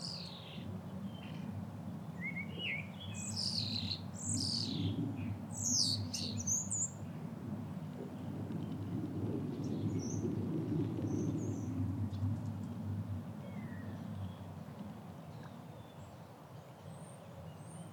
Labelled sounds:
Short-toed Treecreeper (Certhia brachydactyla)
- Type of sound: call, song
- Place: Bobingen / Schwettinger -in Bayern, Germany
- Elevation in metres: 516
- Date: 2022-03-13